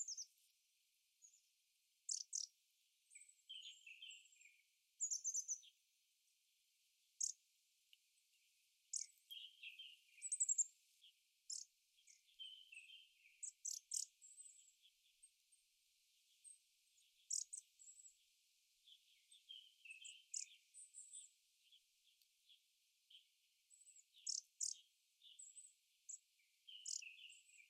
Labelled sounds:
Black-throated Bushtit (Aegithalos concinnus)